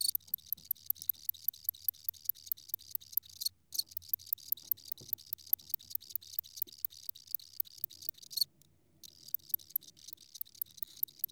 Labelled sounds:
Field Cricket (Gryllus campestris)
- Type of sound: courtship song